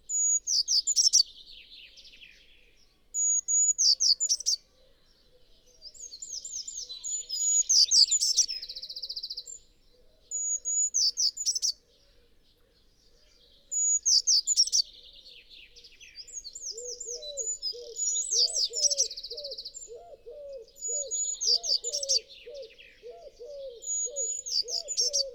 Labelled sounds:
Eurasian Blue Tit (Cyanistes caeruleus)
- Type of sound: call